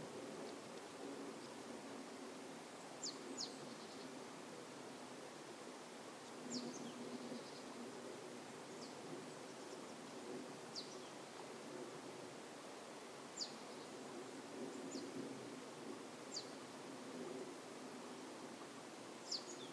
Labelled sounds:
Marsh Tit (Poecile palustris)
- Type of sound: call